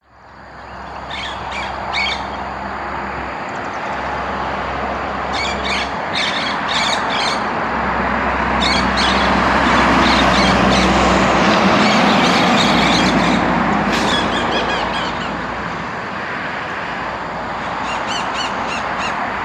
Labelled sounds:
Green Parakeet (Psittacara holochlorus)
- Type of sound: call
- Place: Frontera Audubon, Weslaco, Hidalgo County, Texas, United States
- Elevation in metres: 30
- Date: 2016-04-06 07:38
- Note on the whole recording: Recording marred by traffic noise